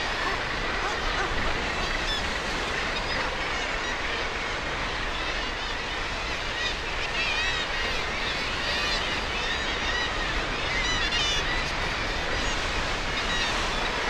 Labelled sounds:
Black-legged Kittiwake (Rissa tridactyla)